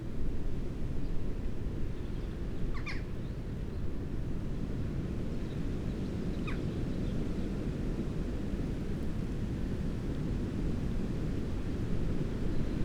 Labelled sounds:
Western Jackdaw (Coloeus monedula)
- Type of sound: call, flight call
- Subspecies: monedula
- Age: adult
- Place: Ryedale District (near West Lutton), North Yorkshire, England, United Kingdom
- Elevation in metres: 130
- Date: 2023-02-02 07:11
- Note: Jackdaw call ... not edited ... background noise